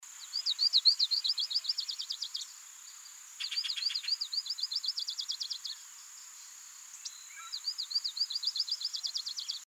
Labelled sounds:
Lucy's Warbler (Leiothlypis luciae)
- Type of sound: song
- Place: Lake Patagonia, Santa Cruz County, Arizona, United States
- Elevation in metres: 1200
- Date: 2016-08-20 06:30